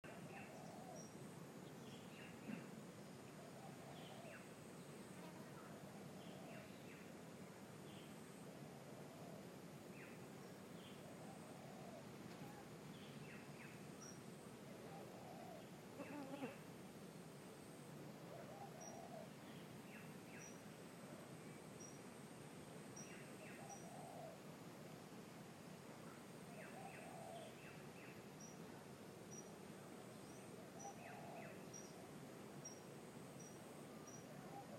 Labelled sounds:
Pale-legged Leaf Warbler (Phylloscopus tenellipes)
- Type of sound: call
- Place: Hong Kong, Yuen Long District, New Territories, China
- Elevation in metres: 0
- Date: 2017-10-02 12:30